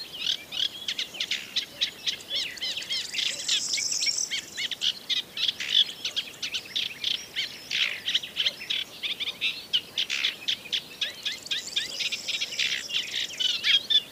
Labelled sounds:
Eurasian Reed Warbler (Acrocephalus scirpaceus)